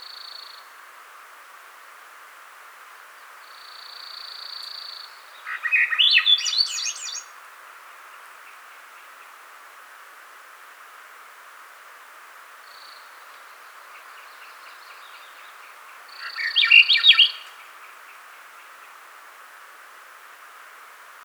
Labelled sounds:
Swainson's Thrush (Catharus ustulatus)
- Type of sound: song